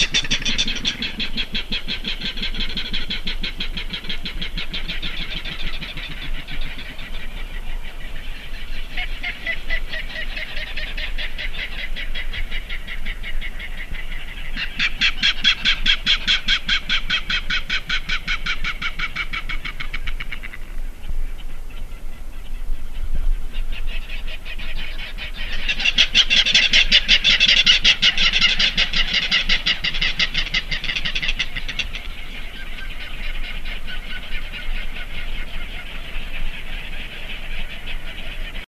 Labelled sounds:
Mangrove Rail (Rallus longirostris)
- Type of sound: call